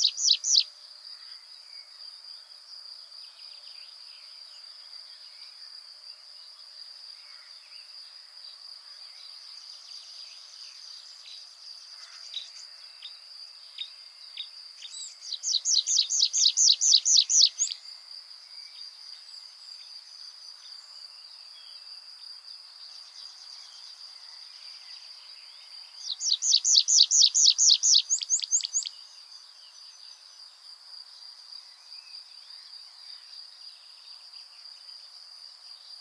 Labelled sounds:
Tree Pipit (Anthus trivialis)